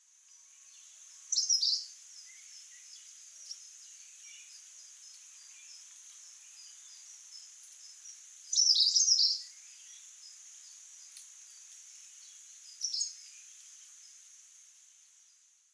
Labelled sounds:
Blyth's Leaf Warbler (Phylloscopus reguloides)
- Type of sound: call
- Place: Nam Mang 3 track, Phou Khao Khouay NP, Vientiane Province, Laos
- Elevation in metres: 600
- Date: 2023-02-05 10:30
- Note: Calling/singing twice; not seen - ID on sound